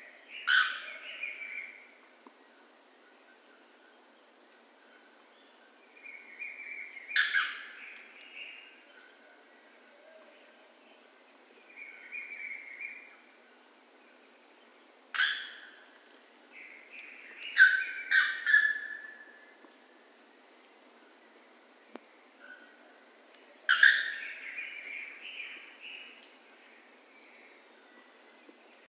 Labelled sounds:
Bare-throated Bellbird (Procnias nudicollis)
- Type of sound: song